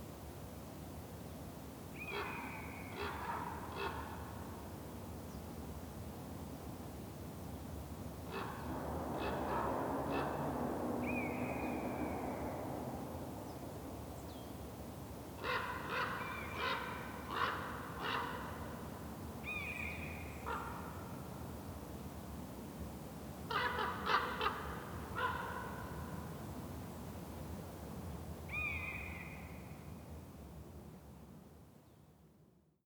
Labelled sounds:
Northern Raven (Corvus corax)
- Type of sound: call